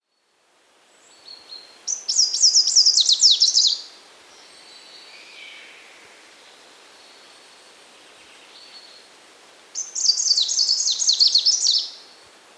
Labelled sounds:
Greenish Warbler (Phylloscopus trochiloides)
- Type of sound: song
- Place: Sotunki, Vantaa, Uusimaa, Finland
- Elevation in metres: 30
- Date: 2020-06-21 08:00